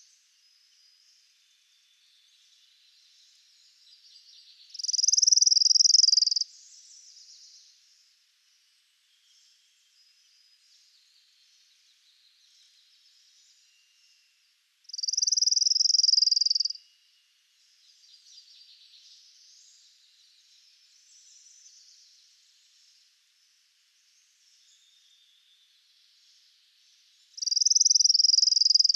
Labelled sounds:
Orange-crowned Warbler (Leiothlypis celata)
- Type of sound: song